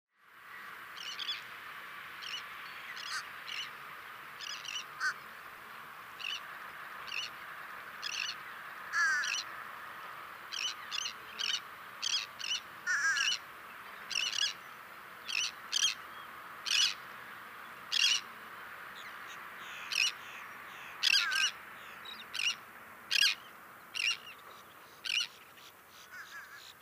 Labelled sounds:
Cabot's Tern (Thalasseus acuflavidus)
- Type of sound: flight call
- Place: Jetty Park, Port Canaveral, Florida, United States
- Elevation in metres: 0
- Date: 2015-09-11 07:41
- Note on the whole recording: three in flight over inlet heading towards ocean presume 0:39.6 is juvenile